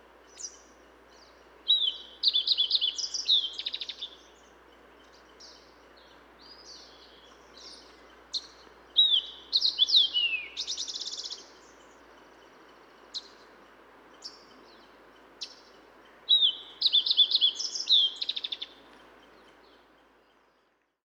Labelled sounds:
Sooty Fox Sparrow (Passerella unalaschcensis)
- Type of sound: song